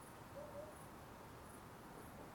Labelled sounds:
Eurasian Hoopoe (Upupa epops)
- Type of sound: nocturnal flight call, song
- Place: Arrondissement de Saint-Brieuc (near Saint-Brieuc), Côtes-d'Armor, Bretagne, France
- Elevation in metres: 100
- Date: 2022-08-17 00:00